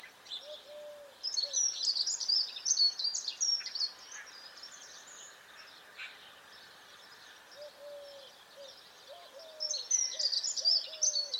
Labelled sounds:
Dunnock (Prunella modularis)
- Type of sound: song
- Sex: male
- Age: adult
- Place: Brederolaan, Eindhoven, Noord-Brabant, Netherlands
- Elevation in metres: 20
- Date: 2023-02-12 08:11